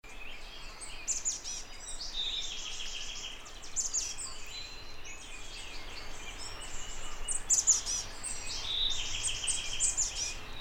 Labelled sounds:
Chestnut-backed Chickadee (Poecile rufescens)
- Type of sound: call
- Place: Swan Lake, Victoria, Vancouver Island, BC, Canada
- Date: 2013-03-31 08:23